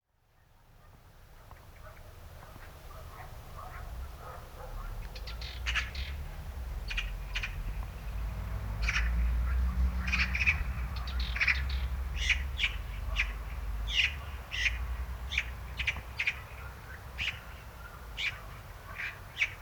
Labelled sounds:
Eurasian Magpie (Pica pica)
- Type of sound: call
- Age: adult
- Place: Ctra. Sant Climent - Camp Futbol Marianao (near Sant Boi de Llobregat), Barcelona, Catalunya, Spain
- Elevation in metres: 50
- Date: 2021-01-03 08:00
- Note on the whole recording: Urraca sobre un árbol, en una zona de huertos urbanos junto a casas. Grabado con una Olympus Ls-P4 sin parábola ni micrófono externo